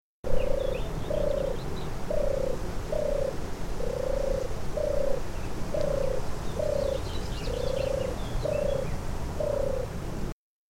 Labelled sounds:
European Turtle Dove (Streptopelia turtur)
- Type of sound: song
- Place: Gerolsheim, Rheinland-Pfalz, Germany
- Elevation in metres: 120
- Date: 2011-07-03 9:30